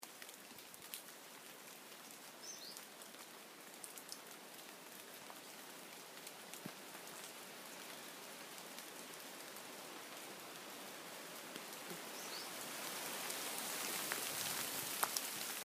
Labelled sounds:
Anianiau (Magumma parva)
- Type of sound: call, rain
- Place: Alakai Swamp Trail, Kauai County, Hawaii, United States
- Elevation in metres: 1200
- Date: 2014-01-15 11:30